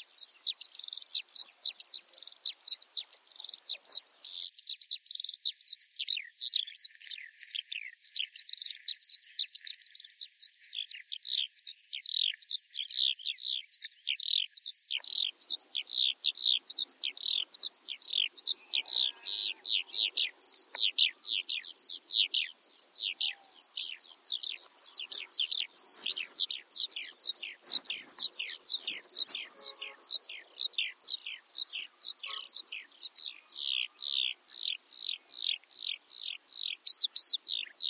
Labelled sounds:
Oriental Skylark (Alauda gulgula)
- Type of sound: song